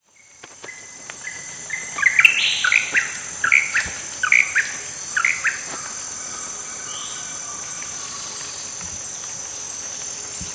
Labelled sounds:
Bronzed Drongo (Dicrurus aeneus)
- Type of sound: call, song
- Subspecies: malayensis
- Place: Panti Bird Sanctuary, Johor, Malaysia
- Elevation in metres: 30
- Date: 2019-08-25 08:00